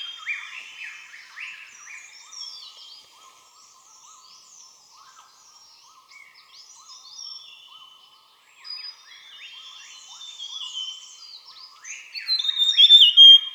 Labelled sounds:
Rufous Sibia (Heterophasia capistrata)